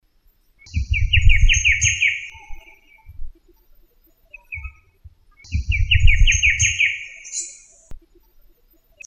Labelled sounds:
Dalat Shrike-babbler (Pteruthius annamensis)
- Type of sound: song
- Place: Bach Ma National Park, Vietnam
- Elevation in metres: 1100